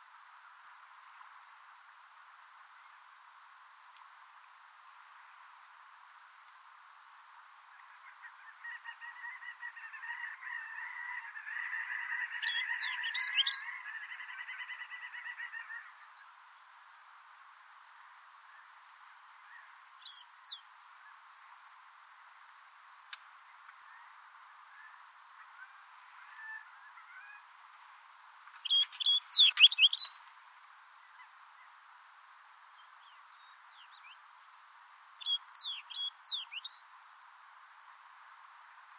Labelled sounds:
Snow Bunting (Plectrophenax nivalis)
- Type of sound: song